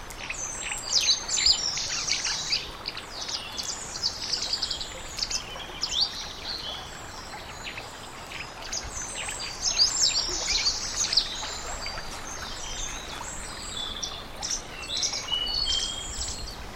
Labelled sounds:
White Wagtail (Motacilla alba)